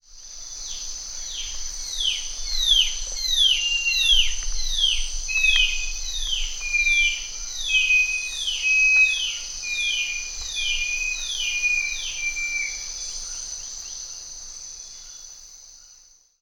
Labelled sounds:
Striated Wren-Babbler (Ptilocichla mindanensis)
- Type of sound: song
- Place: PICOP, Philippines
- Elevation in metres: 150